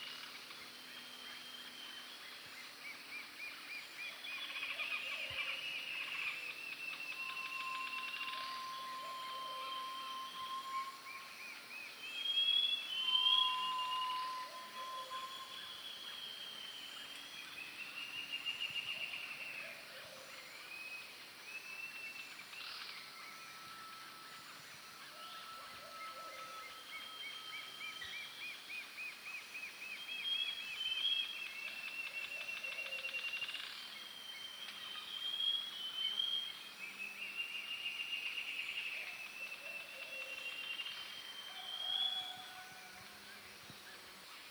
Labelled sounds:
Blue-necked Jacamar (Galbula cyanicollis)